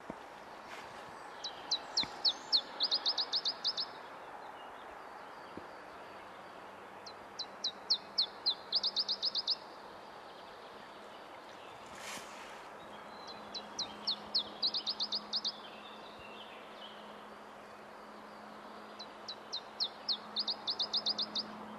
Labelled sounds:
Iberian Chiffchaff (Phylloscopus ibericus)
- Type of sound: song
- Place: Freudenstadt-Kniebis, Lammweg, Baden-Wurttemberg, Germany
- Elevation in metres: 950
- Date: 2013-05-19 09:10